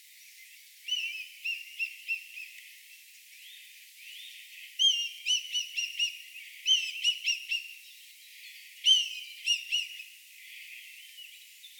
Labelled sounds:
Red Kite (Milvus milvus)
- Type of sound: alarm call, flight call
- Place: Laroin, Pyrénées-Atlantiques, Nouvelle-Aquitaine, France
- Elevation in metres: 180
- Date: 2018-04-10 16:30